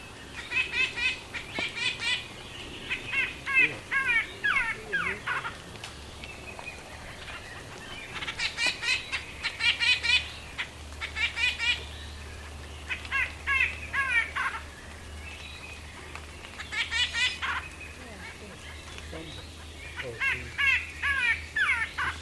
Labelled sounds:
Yellow-bellied Greenbul (Chlorocichla flaviventris)
- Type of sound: call
- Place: Makhado, Far North, Limpopo, South Africa
- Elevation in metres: 1300
- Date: 2015-12-14 10:00
- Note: Bird heard calling from a wooded area in the early morning in summer